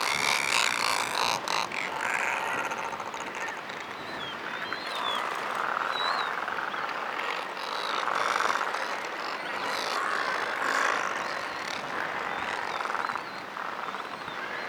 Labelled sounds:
Razorbill (Alca torda)